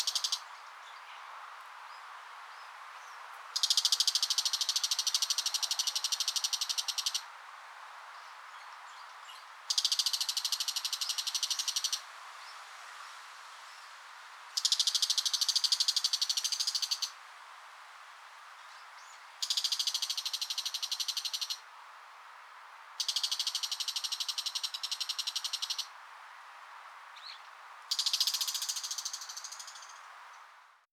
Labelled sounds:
Bull-headed Shrike (Lanius bucephalus)
- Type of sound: call
- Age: adult
- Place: Suncheon-si, Jeollanam-do, South Korea
- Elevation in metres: 10
- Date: 2023-04-17 15:00